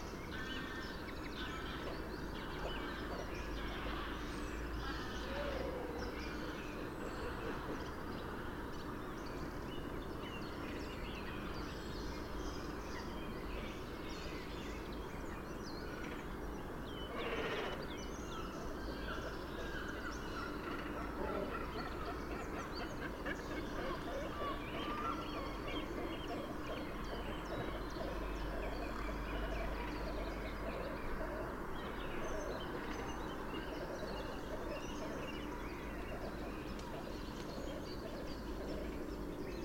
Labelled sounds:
Great Cormorant (Phalacrocorax carbo)
- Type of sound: call